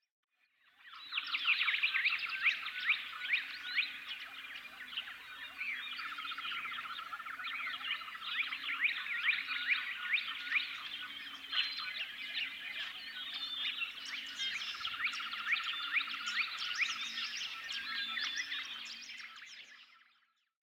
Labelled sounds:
Gilbert's Whistler (Pachycephala inornata)
- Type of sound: song
- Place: Euabalong, New South Wales, Australia
- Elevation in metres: 160
- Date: 2013-10-11 08:00